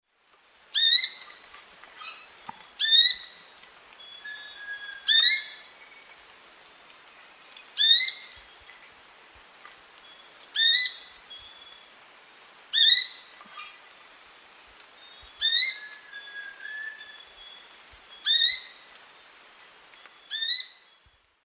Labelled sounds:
Rufous Spinetail (Synallaxis unirufa)
- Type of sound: song
- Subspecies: unirufa
- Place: Napo: upper Cordillera de los Huacamayos, Ecuador
- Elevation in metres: 2200